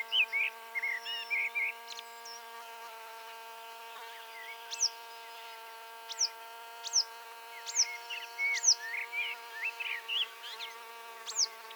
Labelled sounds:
Marsh Warbler (Acrocephalus palustris)